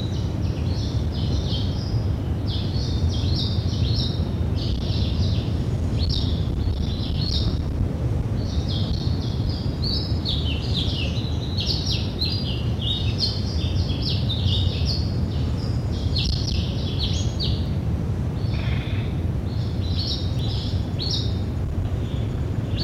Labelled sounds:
Micronesian Myzomela (Myzomela rubratra)
- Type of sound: dawn chorus